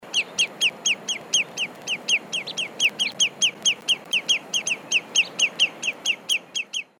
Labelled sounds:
Lesser Yellowlegs (Tringa flavipes)
- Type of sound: flight call
- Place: Parque Nacional da Lagoa do Peixe - Mostardas, Rio Grande do Sul, Brazil
- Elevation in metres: 10
- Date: 2004-09-01 05:00
- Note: Several birds flying about when disturbed